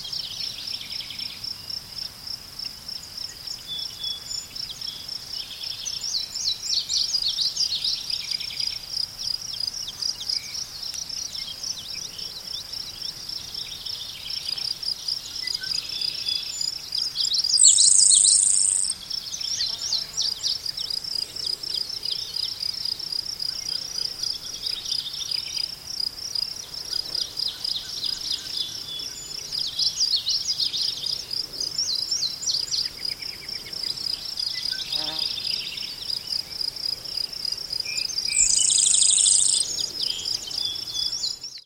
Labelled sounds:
Grasshopper Sparrow (Ammodramus savannarum)
- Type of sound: song